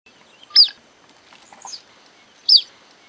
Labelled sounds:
Pale-breasted Spinetail (Synallaxis albescens)
- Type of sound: song
- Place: Cristalina, Goiás, Brazil
- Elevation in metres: 1200
- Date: 2018-01-24 18:29